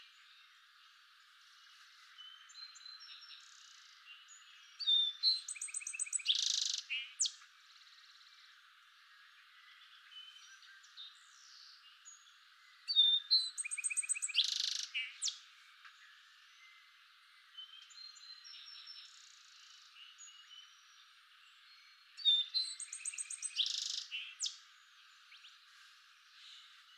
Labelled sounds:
Song Sparrow (Melospiza melodia)
- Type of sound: song
- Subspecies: mexicana
- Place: Lomas de Bezares Miguel Hidalgo Mexico city, Mexico
- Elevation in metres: 2500
- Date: 2020-06-17 07:00